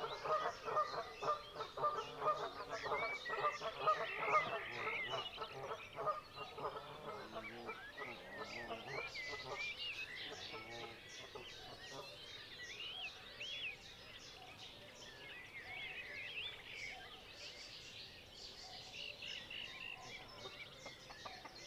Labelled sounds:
Cetti's Warbler (Cettia cetti)
- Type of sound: song